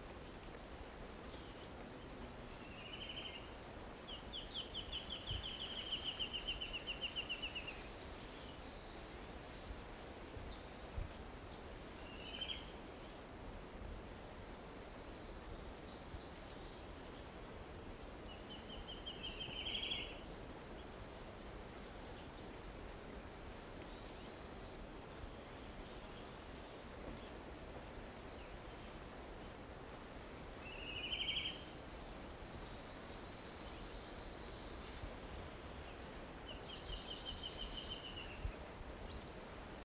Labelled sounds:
Moustached Antwren (Myrmotherula ignota)